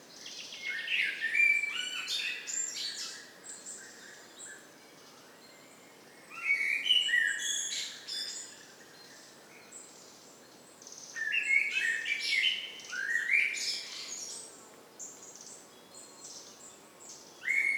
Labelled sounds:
Common Blackbird (Turdus merula)
- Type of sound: song